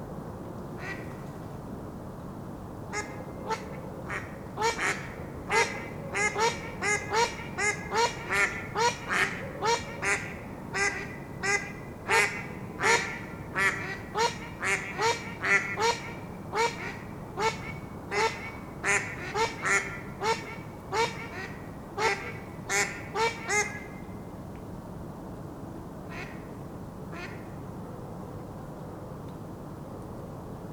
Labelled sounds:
Mallard (Anas platyrhynchos)
- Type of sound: autumn call